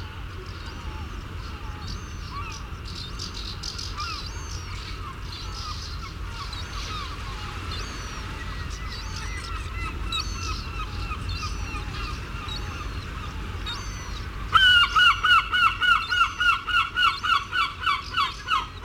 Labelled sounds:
Common House Martin (Delichon urbicum)